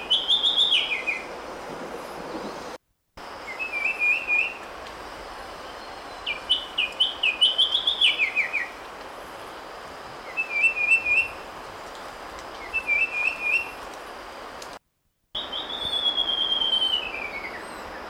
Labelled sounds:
Mountain Mouse-warbler (Origma robusta)
- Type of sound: song